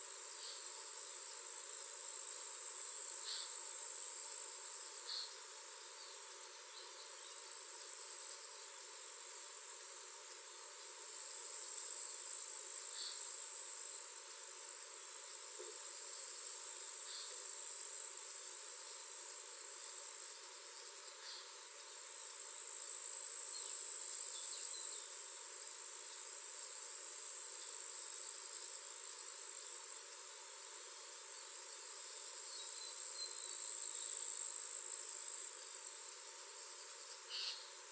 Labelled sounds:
European Robin (Erithacus rubecula)
- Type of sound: song
- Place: Bobingen / Schwettinger -in Bayern, Germany
- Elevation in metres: 516
- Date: 2018-07-19